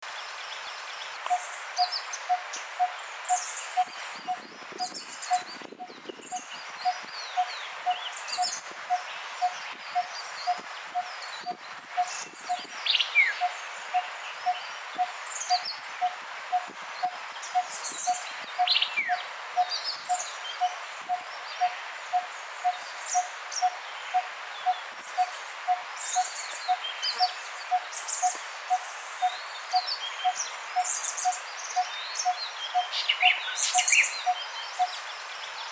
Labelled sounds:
Malabar Barbet (Psilopogon malabaricus)
- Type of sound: call
- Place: Keezhanthoor, Idukki, Kerala, India
- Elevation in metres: 600
- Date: 2018-02-07 10:00